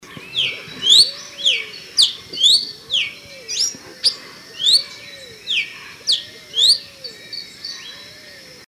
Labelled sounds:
Red-capped Cardinal (Paroaria gularis)
- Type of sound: song
- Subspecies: gularis
- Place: Sucumbíos: 'La Selva Jungle Lodge', n bank Río Napo, Ecuador
- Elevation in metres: 230
- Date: 1992-09-11